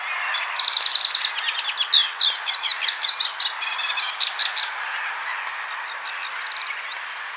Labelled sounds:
Moustached Warbler (Acrocephalus melanopogon)
- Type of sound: song, subsong, plastic song / subsong
- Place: Neeracherried ZH, Switzerland
- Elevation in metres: 400
- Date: 2014-04-05 08:00